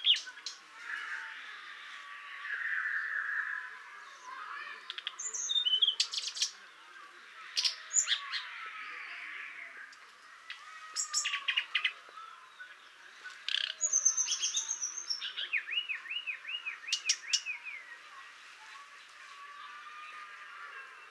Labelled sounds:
Blue-throated Blue Flycatcher (Cyornis rubeculoides)
- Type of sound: song